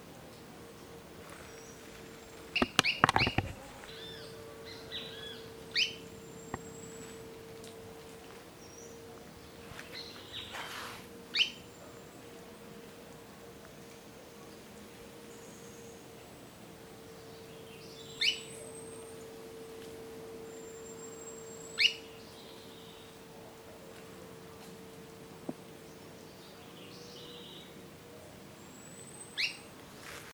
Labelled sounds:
Stripe-necked Tody-Tyrant (Hemitriccus striaticollis)
- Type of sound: call